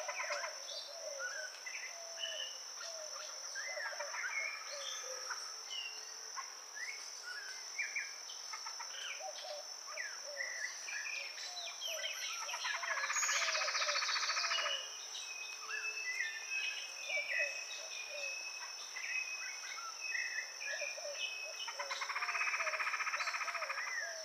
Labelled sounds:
Clay-colored Thrush (Turdus grayi)